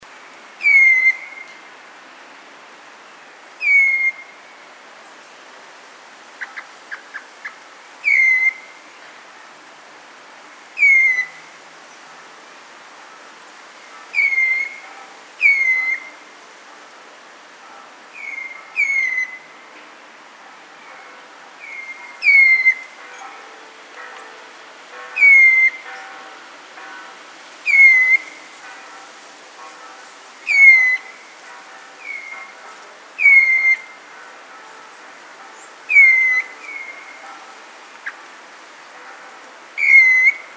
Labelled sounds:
Rufous-backed Thrush (Turdus rufopalliatus)
- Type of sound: call
- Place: Hotel Mission los Angeles, Oaxaca City, Oaxaca, Mexico
- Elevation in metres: 1600
- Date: 2015-01-24 18:00
- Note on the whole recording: Crepuscular vocalizations from one of several birds in exotic tree plantings on hotel grounds. Bird on mic was vocalizing naturally about 3m up